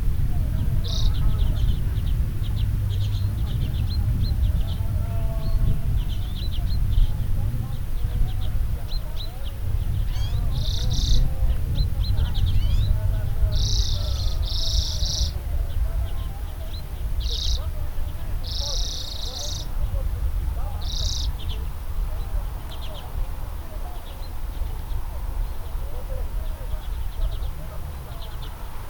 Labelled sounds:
Lesser Redpoll (Acanthis cabaret)